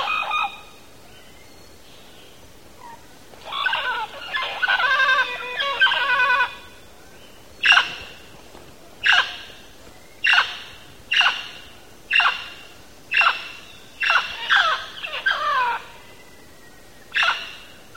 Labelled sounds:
Southern Mealy Amazon (Amazona farinosa)
- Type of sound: call